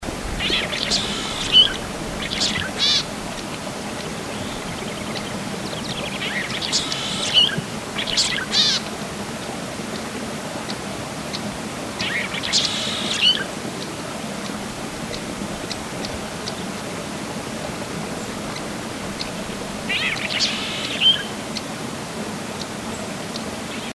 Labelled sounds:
Mourning Sierra Finch (Rhopospina fruticeti)
- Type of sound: song
- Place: La Rioja: near Tres Piedras, Serranías del Famatina, Argentina
- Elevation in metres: 3140
- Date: 2019-11-03 07:38